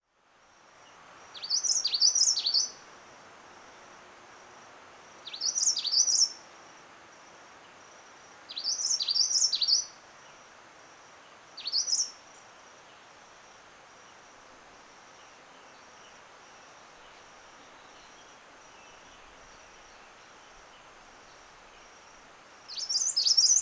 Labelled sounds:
Davison's Leaf Warbler (Phylloscopus intensior)
- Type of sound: call, song
- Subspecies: muleyitensis
- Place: Pagoda Trails, Doi Angkhang, Chiang Mai Province, Thailand
- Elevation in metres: 1700
- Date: 2016-12-25 10:51
- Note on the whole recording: Same individual as XC348328 and XC348330; call starts at 1:12